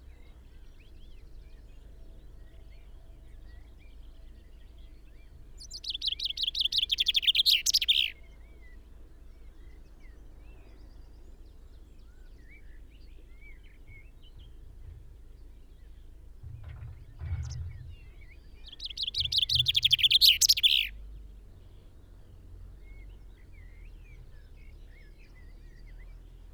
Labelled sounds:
Common Chaffinch (Fringilla coelebs)
- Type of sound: song